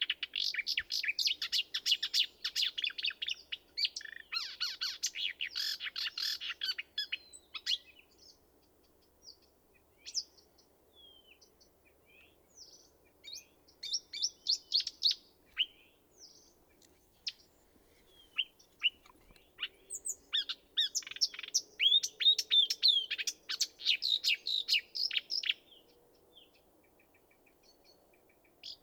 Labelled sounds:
Marsh Warbler (Acrocephalus palustris)
- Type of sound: song